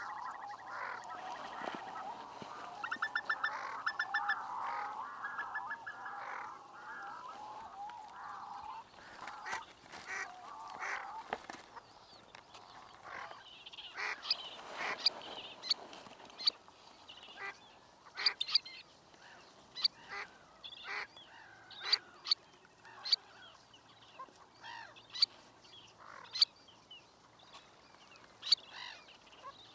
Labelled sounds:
Tufted Duck (Aythya fuligula)
- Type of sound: call